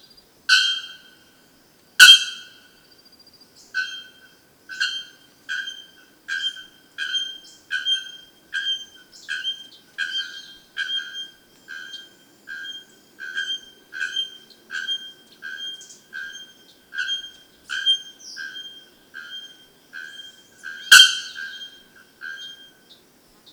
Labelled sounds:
Bare-throated Bellbird (Procnias nudicollis)